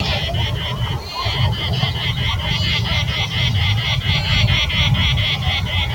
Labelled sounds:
Large Grey Babbler (Argya malcolmi)
- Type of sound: begging call, call
- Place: Parbhani, Parbhani, Maharashtra, India
- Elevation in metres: 400
- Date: 2021-12-14 16:30